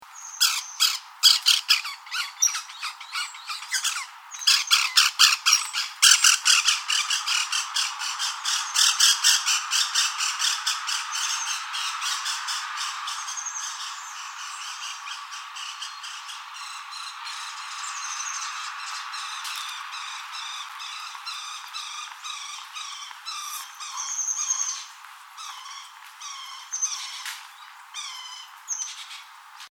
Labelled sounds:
Red-breasted Sapsucker (Sphyrapicus ruber)
- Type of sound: call
- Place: Moraga, Contra Costa, California, United States
- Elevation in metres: 160
- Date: 2012-12-15 09:30
- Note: Two birds fighting on the ground in a residential area, chase follows